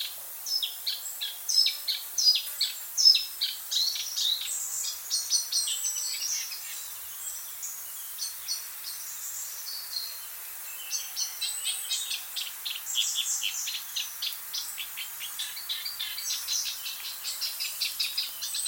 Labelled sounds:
Eurasian Reed Warbler (Acrocephalus scirpaceus)
- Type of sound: song